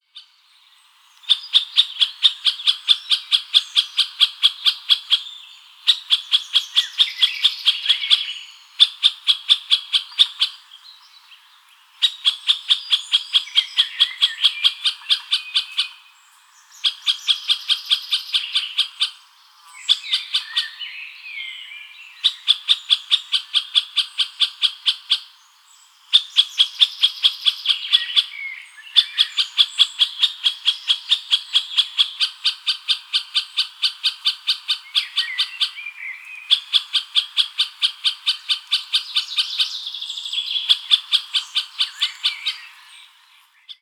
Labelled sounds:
Middle Spotted Woodpecker (Dendrocoptes medius)
- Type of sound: alarm call
- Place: Germany Riesewohld, Dithmarschen, Schleswig-Holstein, Germany
- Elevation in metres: 35
- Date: 2012-05-28